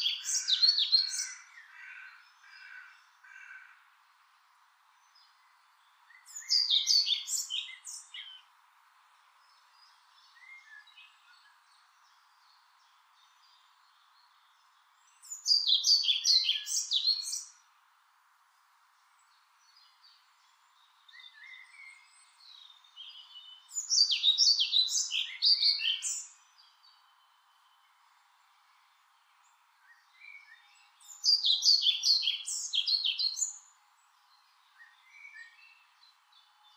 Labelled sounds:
European Pied Flycatcher (Ficedula hypoleuca)
- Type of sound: song